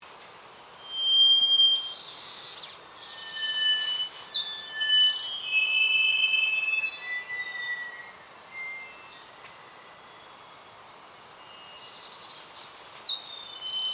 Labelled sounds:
Rufous-throated Solitaire (Myadestes genibarbis)
- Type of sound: song
- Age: adult
- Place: Cachote, Barahona, Dominican Republic
- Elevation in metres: 1200
- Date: 2023-01-28 06:30
- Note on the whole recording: About 20m away in dense rainforest